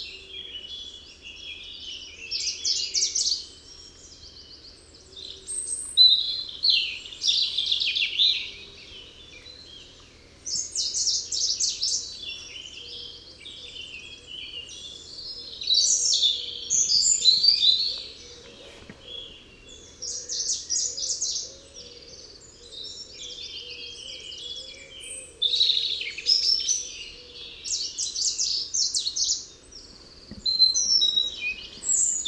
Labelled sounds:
Green Warbler (Phylloscopus nitidus)
- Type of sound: song